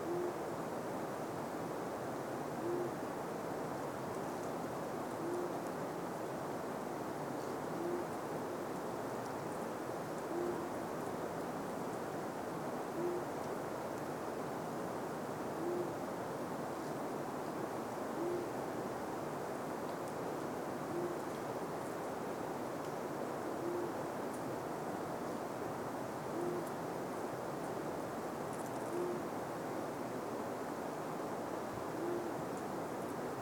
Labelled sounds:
Long-eared Owl (Asio otus)
- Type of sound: song